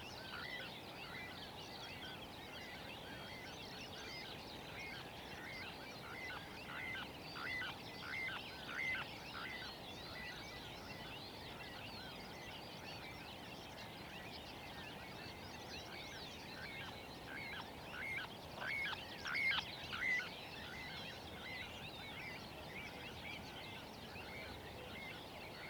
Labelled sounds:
Little Ringed Plover (Charadrius dubius)